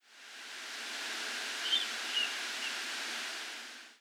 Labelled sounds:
Water Rail (Rallus aquaticus)
- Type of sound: flight call
- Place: Tychy Hetmańska (near Tychy), Tychy, śląskie, Poland
- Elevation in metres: 260
- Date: 2019-07-14 23:31
- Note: Nocturnal recording in the city, high pass filter 2500 Hz 12 dB, low pass filter 5000 Hz 12 dB, ZOOM H1